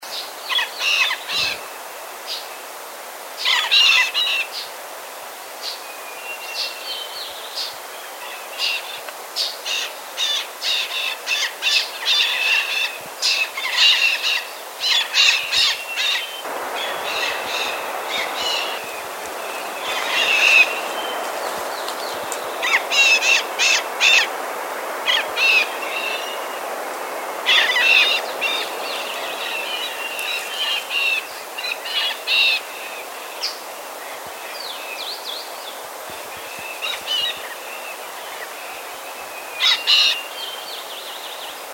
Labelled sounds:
Golden-plumed Parakeet (Leptosittaca branickii)
- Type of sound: call
- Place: Reserva Tapichalaca, Valladolid, Zamora-Chinchipe, Ecuador
- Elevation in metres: 2500
- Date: 2001-09-24 06:30